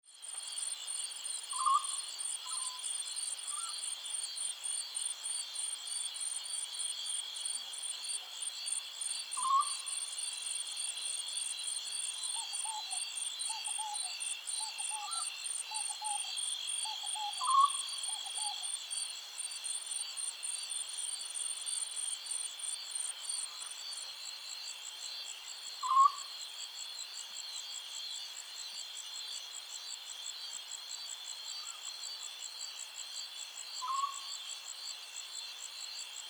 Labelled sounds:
African Scops Owl (Otus senegalensis)
- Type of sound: song
- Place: Bugungu Airstrip, Murchinson Falls National Park, Uganda
- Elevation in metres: 750
- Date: 2015-03-10 20:50